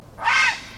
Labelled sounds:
Grey Heron (Ardea cinerea)
- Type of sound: call, flight call
- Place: Karlsruhe (near Eggenstein-Leopoldshafen), Karlsruhe, Baden-Württemberg, Germany
- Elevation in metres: 100
- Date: 2015-09-04 19:30